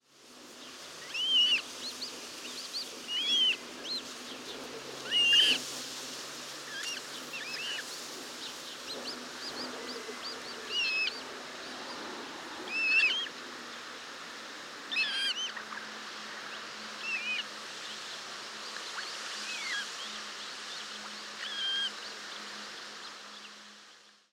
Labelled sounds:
Eurasian Coot (Fulica atra)
- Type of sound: begging call
- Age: juvenile
- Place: Arrondissement de Bastia (near Borgo), Haute-Corse, Corse, France
- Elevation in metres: 0
- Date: 2021-06-24 12:00